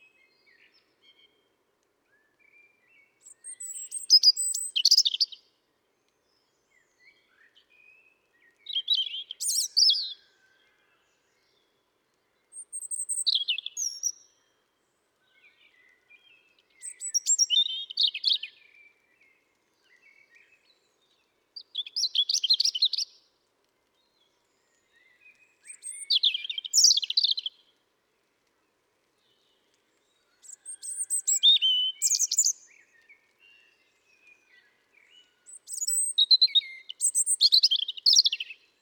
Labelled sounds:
European Robin (Erithacus rubecula)
- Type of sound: song